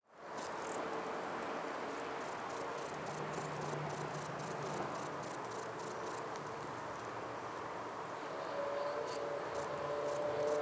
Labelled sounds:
Grey Bush-Cricket (Platycleis albopunctata)
- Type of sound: calling song
- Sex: male
- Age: adult
- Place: Puerto de Navacerrada, Cercedilla, Comunidad de Madrid, Spain
- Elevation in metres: 1800
- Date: 2016-08-13 14:15
- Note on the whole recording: Temperature unknown. High-pass filtered. ? + me66